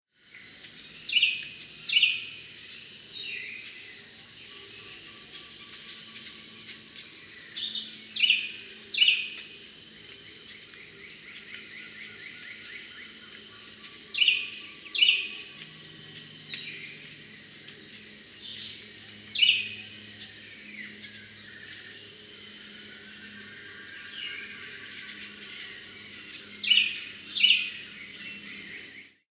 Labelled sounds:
Bay Wren (Cantorchilus nigricapillus)